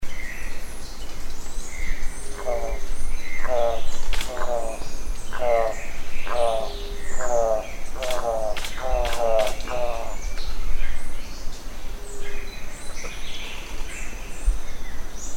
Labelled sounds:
Spot-billed Toucanet (Selenidera maculirostris)
- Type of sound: song
- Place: 4x4 Trail, Reserva Ecológica de Guapiaçu, RJ, Brazil
- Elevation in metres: 190
- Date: 2014-09-09 08:59
- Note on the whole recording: Natural song from bird almost directly overhead. Some sporadic chatter and camera shutter noise